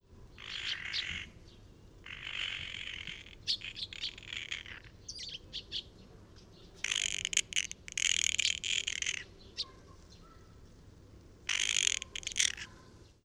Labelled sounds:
Spotted Nutcracker (Nucifraga caryocatactes)
- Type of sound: call
- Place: Umeå stad, Västerbottens län, Sweden
- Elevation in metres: 10
- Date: 2019-07-11 18:00